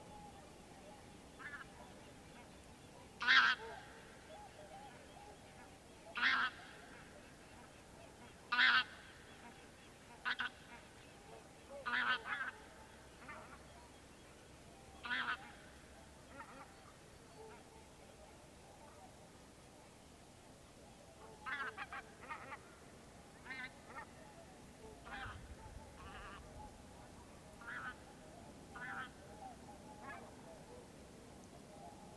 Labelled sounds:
Tundra Bean Goose (Anser serrirostris)
- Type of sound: flight call
- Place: Gmina Rydzyna (near Tarnowałąka), leszczyński, Greater Poland Voivodeship, Poland
- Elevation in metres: 80
- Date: 2022-02-12 09:35
- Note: Flooded meadows in a small river valley. 6 birds. Recorder: Zoom H5+Sennheiser MKE 600. No edit